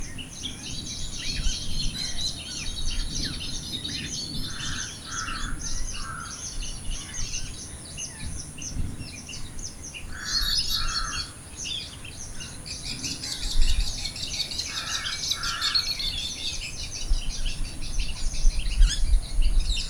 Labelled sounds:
Bronze-winged Jacana (Metopidius indicus)
- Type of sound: call
- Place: IIT Madras, Chennai, Tamil Nadu, India
- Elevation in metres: 10
- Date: 2019-04-06 08:15